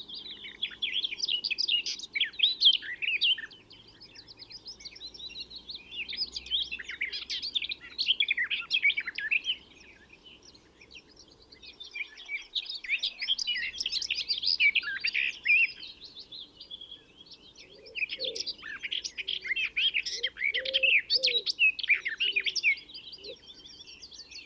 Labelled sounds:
Garden Warbler (Sylvia borin)
- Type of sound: song